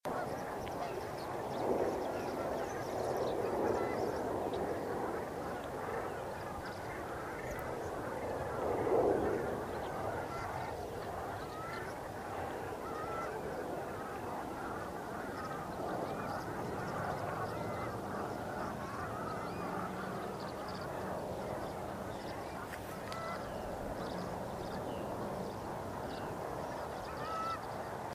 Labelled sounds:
Brant Goose (Branta bernicla)
- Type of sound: call, flight call
- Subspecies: hrota
- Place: Jamaica Bay Wildlife Refuge, Queens, New York, United States
- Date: 2013-04-15 16:00
- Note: Group of about two hundred geese being chased by a Canada Goose